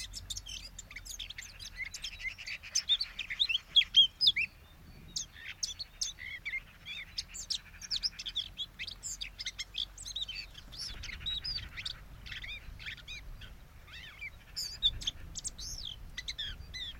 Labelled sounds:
Eurasian Blackcap (Sylvia atricapilla)
- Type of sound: song